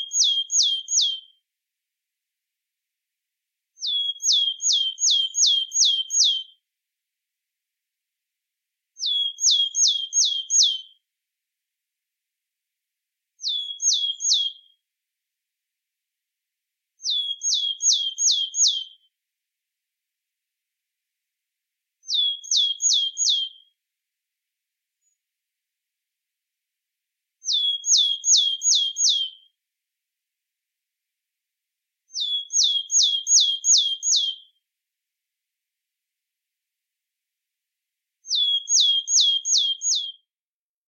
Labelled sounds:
Willow Tit (Poecile montanus)
- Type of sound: song